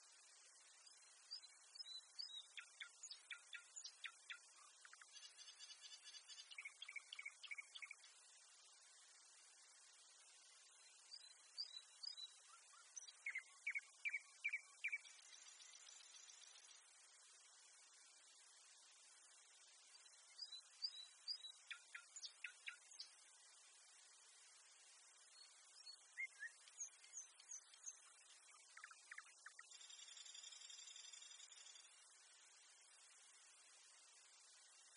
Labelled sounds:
Thrush Nightingale (Luscinia luscinia)
- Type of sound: song